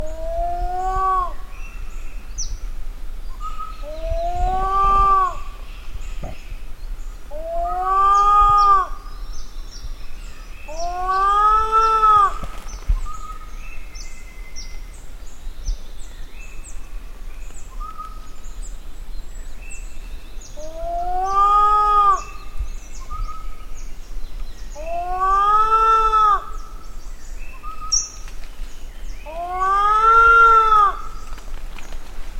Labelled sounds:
Blyth's Tragopan (Tragopan blythii)
- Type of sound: song
- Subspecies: molesworthi
- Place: Eaglenest Wildlife Sanctuary, Arunachal Pradesh, India
- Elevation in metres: 2320
- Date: 2011-03-24 07:00